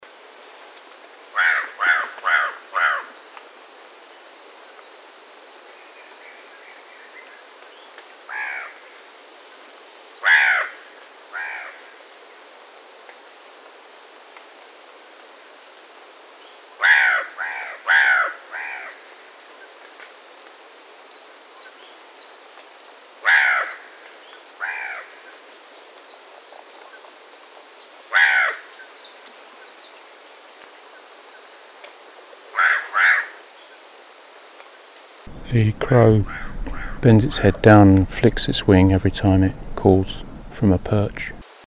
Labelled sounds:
Small Crow (Corvus samarensis)
- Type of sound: call
- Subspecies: samarensis
- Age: adult
- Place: Near waterfall trail, Samar National Park, Eastern Visayas, Philippines
- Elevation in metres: 190
- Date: 2020-02-22 07:40